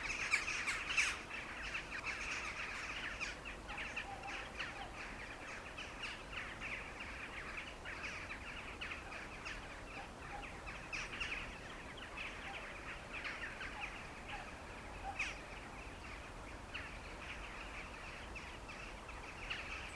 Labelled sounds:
Western Jackdaw (Coloeus monedula)
- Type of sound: call